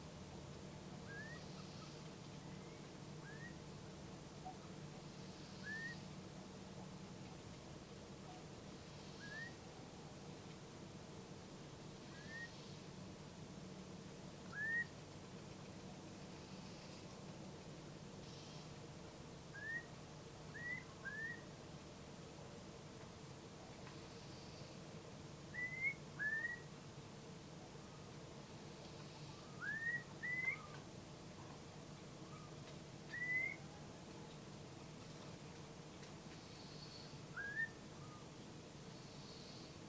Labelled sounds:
Eurasian Curlew (Numenius arquata)
- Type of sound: flight call, nocturnal flight call
- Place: Coudray, Mayenne, Pays de la Loire, France
- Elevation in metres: 70
- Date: 2021-06-24 01:30